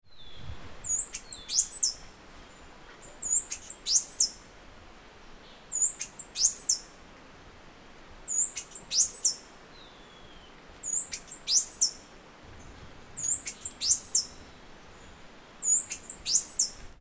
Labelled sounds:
Black-headed Brushfinch (Arremon atricapillus)
- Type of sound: song
- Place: Libano, Colombia
- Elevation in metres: 1800
- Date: 2010-01-16 9:00